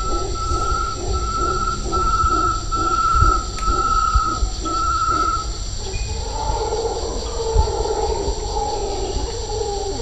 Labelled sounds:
Great Tinamou (Tinamus major)
- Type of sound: song